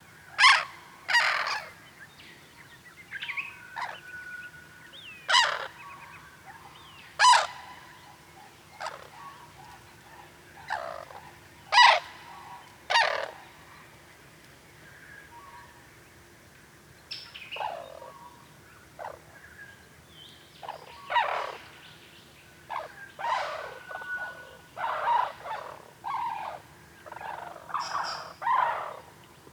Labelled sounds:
Brolga (Antigone rubicunda)
- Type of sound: flight call
- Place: Mareeba Wetland Reserve, Queensland, Australia
- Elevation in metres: 400
- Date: 2009-09-08 07:30